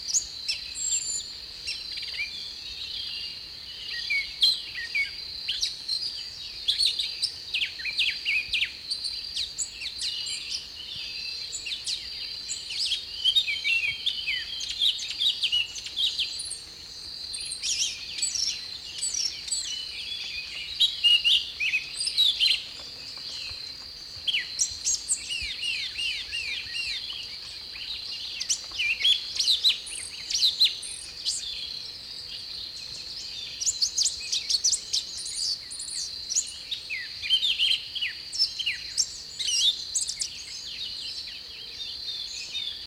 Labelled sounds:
Yellow-legged Thrush (Turdus flavipes)
- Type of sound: song